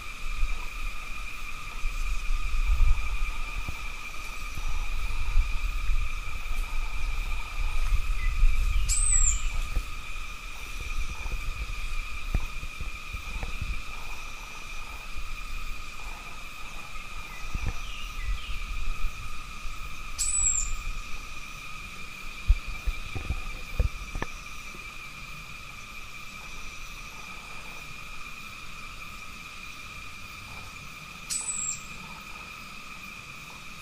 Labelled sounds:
Scale-feathered Malkoha (Dasylophus cumingi)
- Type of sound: call